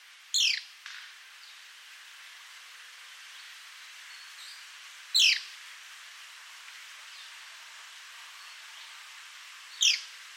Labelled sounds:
White-bearded Manakin (Manacus manacus)
- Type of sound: call
- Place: El Paujil ProAves Reserve, Santander, Colombia
- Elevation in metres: 190
- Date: 2016-12-27 07:00